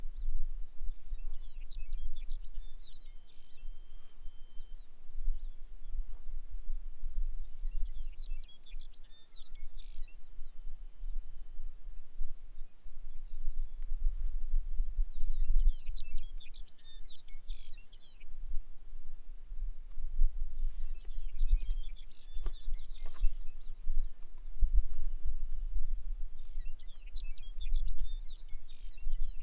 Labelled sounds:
Lapland Longspur (Calcarius lapponicus)
- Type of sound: song
- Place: Fort Smith, Unorganized, Fort Smith Region, Northwest Territories, Canada
- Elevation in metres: 440
- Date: 2019-06-15 04:30